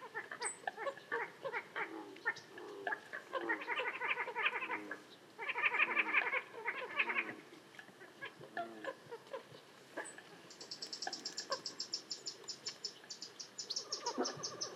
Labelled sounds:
American Coot (Fulica americana)